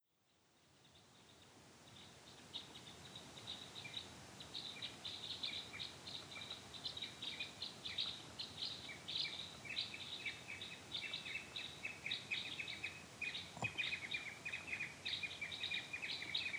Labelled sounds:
Red Crossbill (Loxia curvirostra)
- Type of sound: call, flight call
- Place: Vindeln, Vindeln Municipality, Västerbottens län, Sweden
- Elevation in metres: 170
- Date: 2022-01-21 14:00